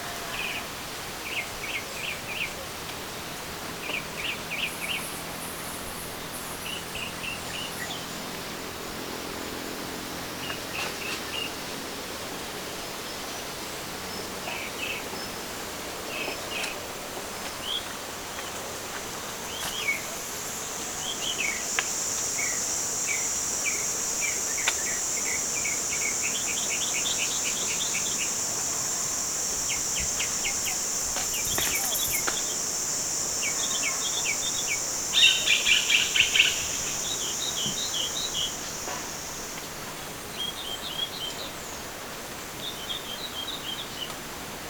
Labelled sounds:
Northern Mockingbird (Mimus polyglottos)
- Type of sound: call